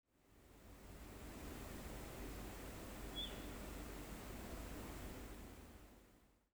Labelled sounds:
Little Ringed Plover (Charadrius dubius)
- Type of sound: nocturnal flight call
- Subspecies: curonicus
- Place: Tianlin Community, Shanghai, China
- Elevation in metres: 10
- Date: 2022-06-12 03:02